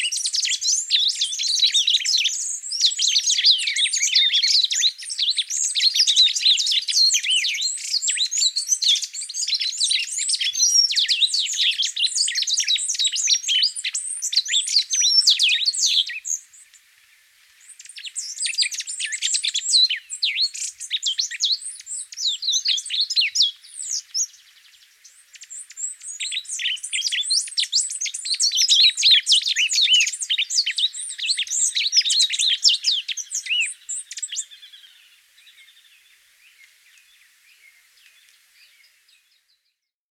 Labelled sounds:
Pale-naped Brushfinch (Atlapetes pallidinucha)
- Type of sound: song